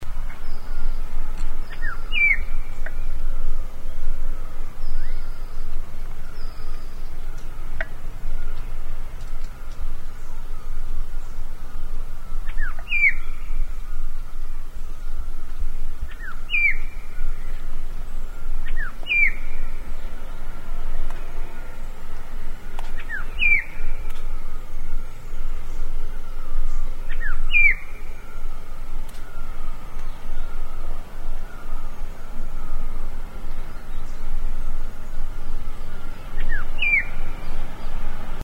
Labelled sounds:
Black-headed Shrike-babbler (Pteruthius rufiventer)
- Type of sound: song
- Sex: male
- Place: Bombdila Pass, Arunachal Pradesh, India
- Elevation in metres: 2300
- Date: 2011-04-13 11:10